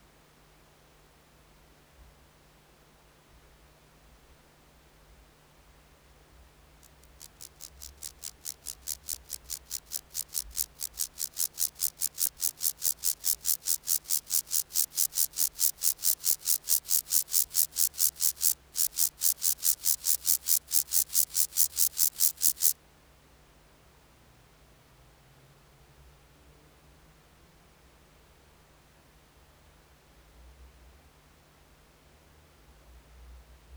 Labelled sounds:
Heath Grasshopper (Chorthippus vagans)
- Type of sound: calling song
- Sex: male
- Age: adult
- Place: Pont-de-Barret, France
- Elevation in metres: 283
- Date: 2009-08-08 15:09
- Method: studio recording